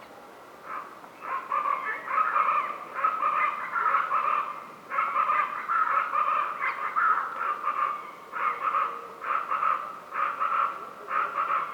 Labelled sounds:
Plain Chachalaca (Ortalis vetula)
- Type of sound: song